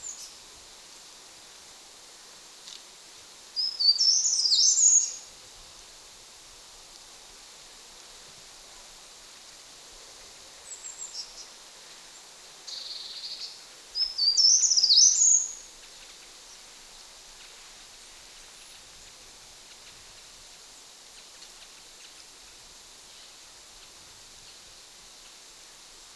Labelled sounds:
Short-toed Treecreeper (Certhia brachydactyla)
- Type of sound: song